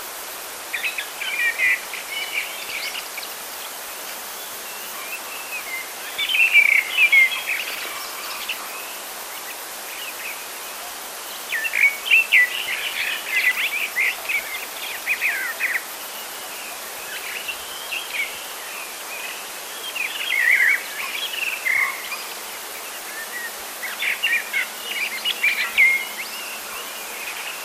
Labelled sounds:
Indian Blackbird (Turdus simillimus)
- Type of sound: song
- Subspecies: kinnisii
- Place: Pattipola area, Sri Lanka
- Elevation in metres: 1900
- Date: 2007-03-11 05:45
- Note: A few birds in distance, at Pattipola entrance gate, at first light